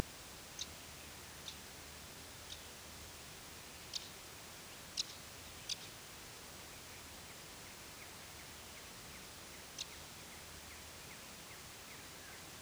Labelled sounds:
Rock Martin (Ptyonoprogne fuligula)
- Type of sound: call, flight call
- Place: At-Tafilah, Tafiela Qasabah District, Tafilah Governorate, Jordan
- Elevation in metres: 220
- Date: 2023-04-08 06:30